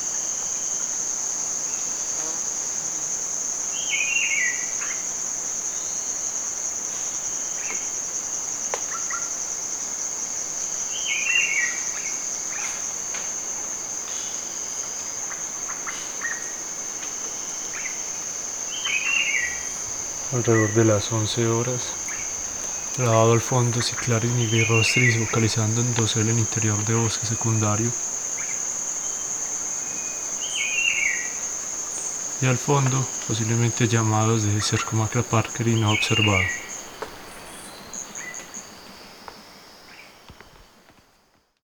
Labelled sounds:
Black-billed Peppershrike (Cyclarhis nigrirostris)
- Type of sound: song